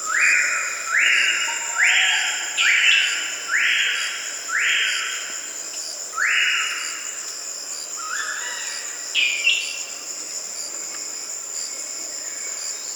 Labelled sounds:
Dwarf Tyrant-Manakin (Tyranneutes stolzmanni)
- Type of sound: song